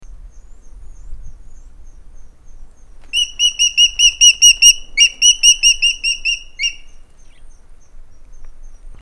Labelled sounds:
Pale-billed Hornbill (Lophoceros pallidirostris)
- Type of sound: flight call
- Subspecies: neumanni
- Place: Dzalamyama, rocky ridge s of Forst Lodge, Central Region, Malawi
- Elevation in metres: 1400
- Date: 2015-11-26 17:39
- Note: Same bird as XC298546, XC298545